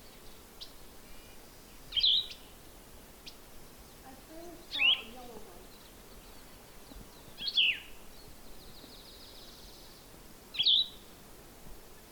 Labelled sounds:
Plumbeous Vireo (Vireo plumbeus)
- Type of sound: song